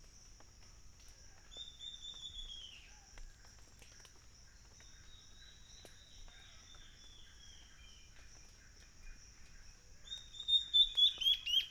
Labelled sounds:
Southern Chestnut-tailed Antbird (Sciaphylax hemimelaena)
- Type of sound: song